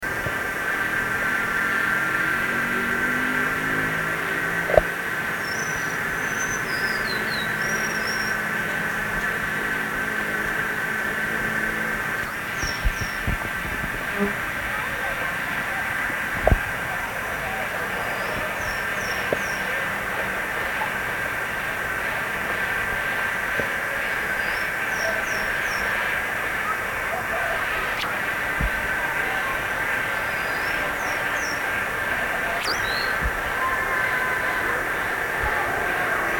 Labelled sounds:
White-gorgeted Flycatcher (Anthipes monileger)
- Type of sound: song
- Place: Tam Dao National Park, Vietnam
- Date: 1996-07-31
- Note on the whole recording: bird singing in bush